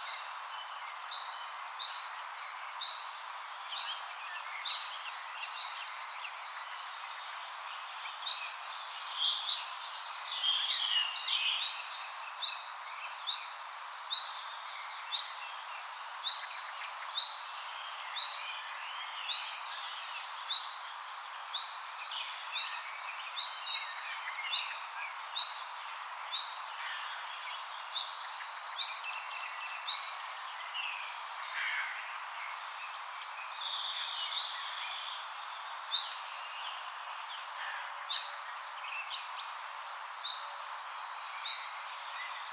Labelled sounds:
Eurasian Blue Tit (Cyanistes caeruleus)
- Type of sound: call